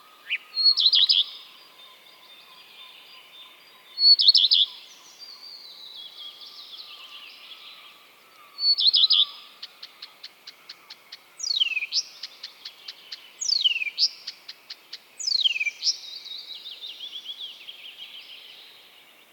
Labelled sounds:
Blyth's Reed Warbler (Acrocephalus dumetorum)
- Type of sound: song